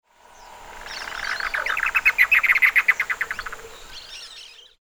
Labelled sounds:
Chotoy Spinetail (Schoeniophylax phryganophilus)
- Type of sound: canto
- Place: Estrada próximo à ponte, Brazil
- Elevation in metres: 750
- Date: 2019-02-02 17:25